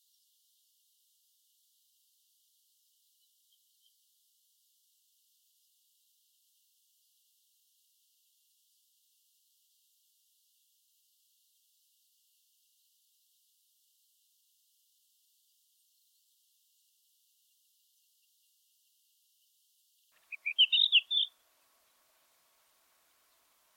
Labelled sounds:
Desert Whitethroat (Curruca minula)
- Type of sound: song